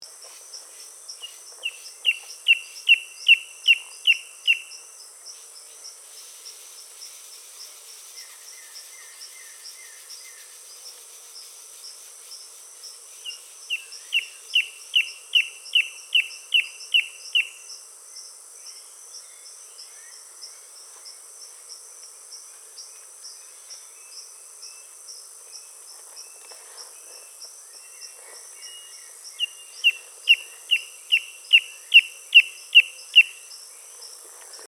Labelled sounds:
Bamboo Antshrike (Cymbilaimus sanctaemariae)
- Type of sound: song
- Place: Oceania, Madre de Dios, Peru
- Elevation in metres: 250
- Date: 2009-10-29 12:00